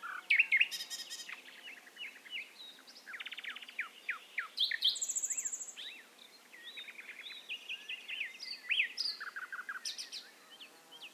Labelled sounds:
Common Nightingale (Luscinia megarhynchos)
- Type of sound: song